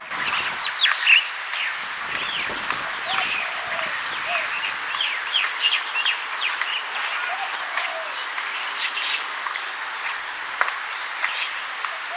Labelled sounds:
Yellow-browed Warbler (Phylloscopus inornatus)
- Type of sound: song
- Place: 馬祖莒光, Taiwan
- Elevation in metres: 0
- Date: 2022-04-18 09:30